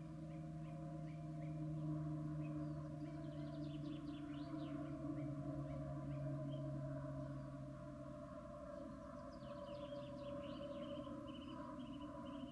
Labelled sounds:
Song Thrush (Turdus philomelos)
- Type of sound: song